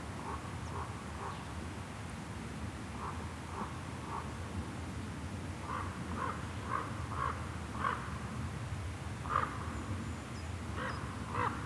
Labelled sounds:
Northern Raven (Corvus corax)